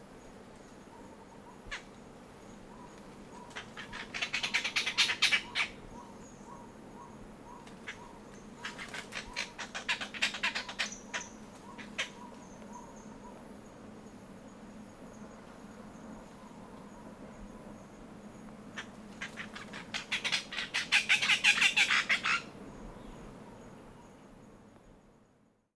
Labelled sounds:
Seychelles Bulbul (Hypsipetes crassirostris)
- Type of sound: call